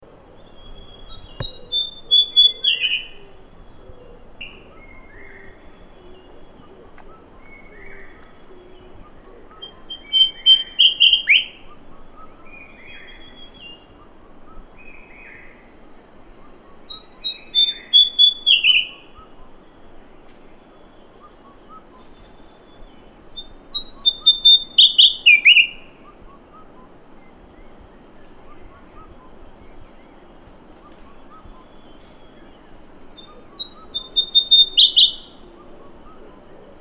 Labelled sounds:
Grey-bellied Tesia (Tesia cyaniventer)
- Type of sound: song
- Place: Makku Math, Rudraprayag, Uttarakhand, India
- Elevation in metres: 1600
- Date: 2015-05-06 07:30